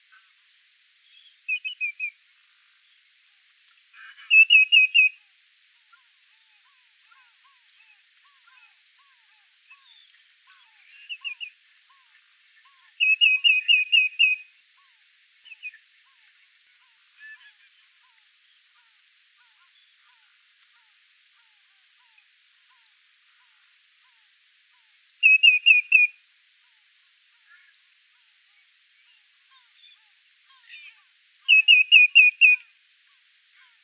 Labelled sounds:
Common Greenshank (Tringa nebularia)
- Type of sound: call
- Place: Castiglione della Pescaia, Provincia di Grosseto, Toscana, Italy
- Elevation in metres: 0
- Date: 2013-11-02 05:30